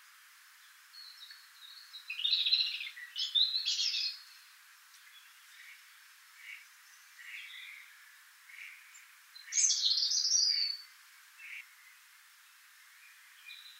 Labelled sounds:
European Robin (Erithacus rubecula)
- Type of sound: song